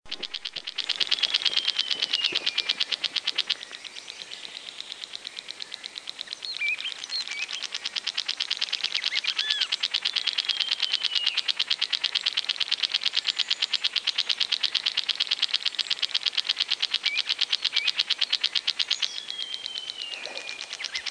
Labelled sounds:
Brown Bush Warbler (Locustella luteoventris)
- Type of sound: song
- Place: Mindat, Chin State, Myanmar
- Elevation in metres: 2500
- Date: 2018-04-02 07:30